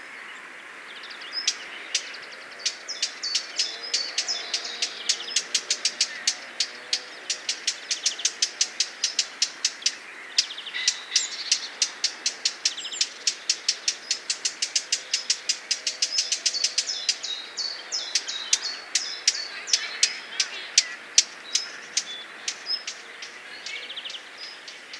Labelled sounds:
Eurasian Blackcap (Sylvia atricapilla)
- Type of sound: call
- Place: Broekpolder, Vlaardingen, Netherlands
- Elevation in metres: 0
- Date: 2019-04-14 09:25